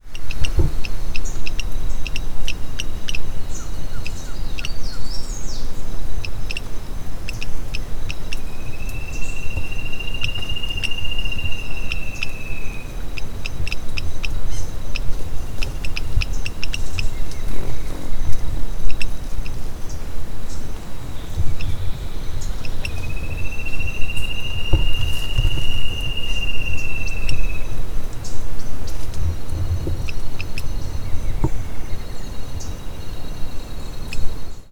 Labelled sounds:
Eared Pygmy Tyrant (Myiornis auricularis)
- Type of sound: call, song
- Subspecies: auricularis
- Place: Iguazú, Misiónes, Argentina
- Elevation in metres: 260
- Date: 2015-07-26 08:00
- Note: En borde de selva con capuera, a media altura. Grupo